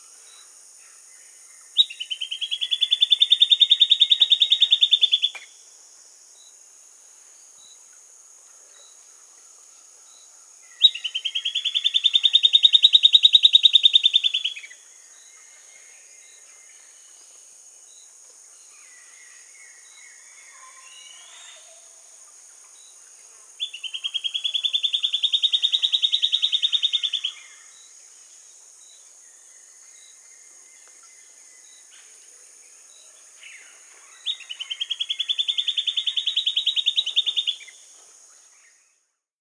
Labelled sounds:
Silvered Antbird (Sclateria naevia)
- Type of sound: song
- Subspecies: argentata
- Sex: male
- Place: Sani Lodge, Sucumbíos, Ecuador
- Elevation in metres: 240
- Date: 2019-05-07 16:00